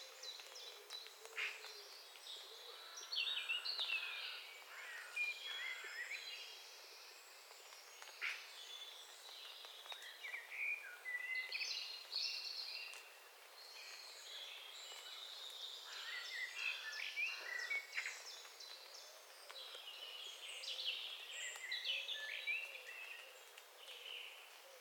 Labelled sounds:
Eurasian Magpie (Pica pica)
- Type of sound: call